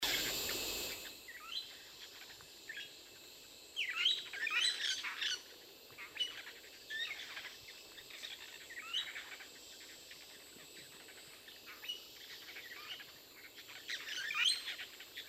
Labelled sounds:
Brown-hooded Parrot (Pyrilia haematotis)
- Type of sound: call
- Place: Las Brisas Nature Reserve. Pocora Siquirres, Costa Rica
- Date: 2013-06-06 8:23